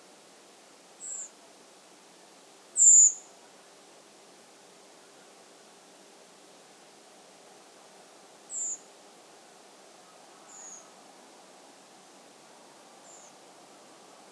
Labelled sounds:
Redwing (Turdus iliacus)
- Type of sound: call, flight call, nocturnal flight call
- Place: Knott End-on-Sea, Fylde, Lancashire, England, United Kingdom
- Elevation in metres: 0
- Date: 2015-10-14